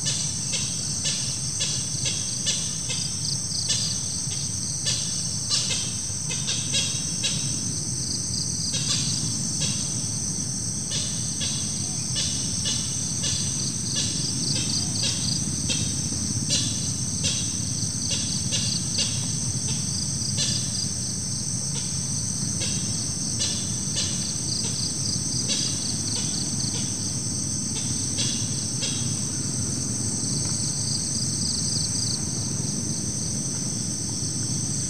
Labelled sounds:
Luzon Hornbill (Penelopides manillae)
- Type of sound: call